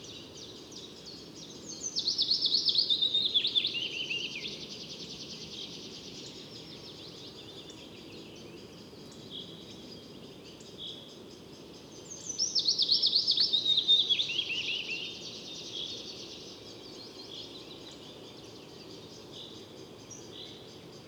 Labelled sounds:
Willow Warbler (Phylloscopus trochilus)
- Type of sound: song
- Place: Penderi, Valles pagasts, Latvia
- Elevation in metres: 50
- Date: 2006-05-11 08:35